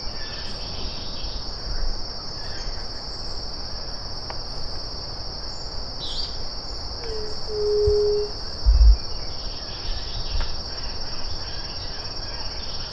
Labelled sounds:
White-tipped Dove (Leptotila verreauxi)
- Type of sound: song